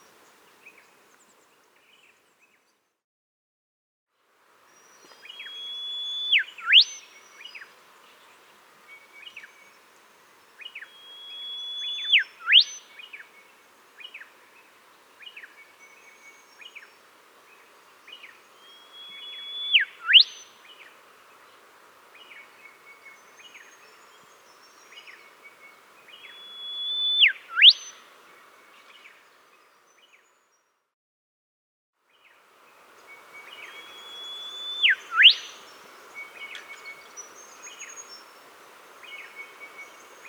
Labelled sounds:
Olive Whistler (Pachycephala olivacea)
- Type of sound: song